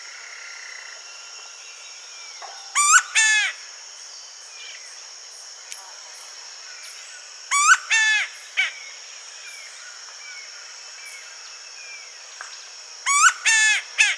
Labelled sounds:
Scaly-breasted Woodpecker (Celeus grammicus)
- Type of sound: song